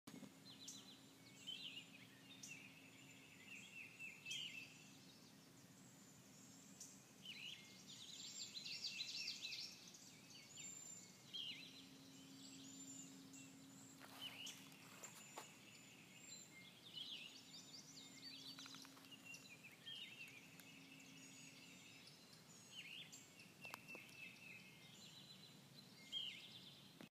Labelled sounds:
Yellow-throated Vireo (Vireo flavifrons)
- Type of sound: song
- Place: Elizabeth (near Buena Vista), Allegheny County, Pennsylvania, United States
- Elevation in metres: 220
- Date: 2015-05-31 09:30